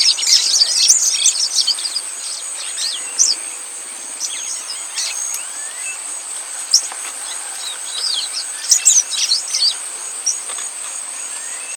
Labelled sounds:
Double-collared Seedeater (Sporophila caerulescens)
- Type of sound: song